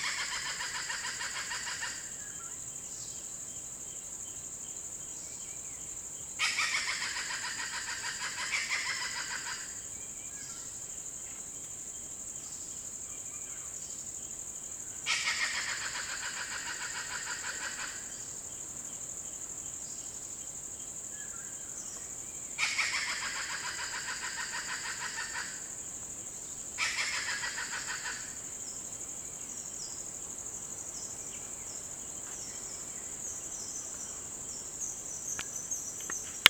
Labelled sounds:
Stork-billed Kingfisher (Pelargopsis capensis)
- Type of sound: call